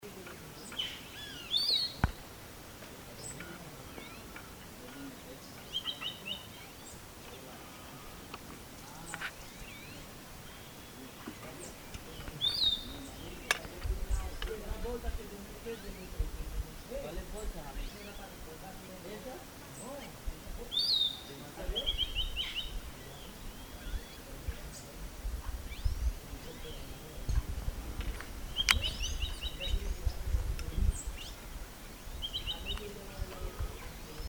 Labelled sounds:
Piratic Flycatcher (Legatus leucophaius)
- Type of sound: song
- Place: Puerto Lopez, Meta, Colombia
- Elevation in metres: 170
- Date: 2013-03-04 09:30